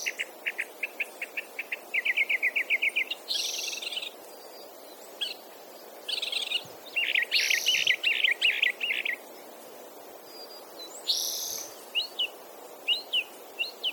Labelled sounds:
Northern Mockingbird (Mimus polyglottos)
- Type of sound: song